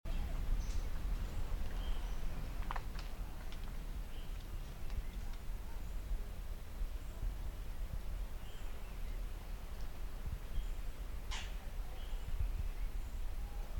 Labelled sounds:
Lineated Foliage-gleaner (Syndactyla subalaris)
- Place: PNN Chicaque, vereda Fute, Colombia
- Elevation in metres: 2538
- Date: 2000-05-31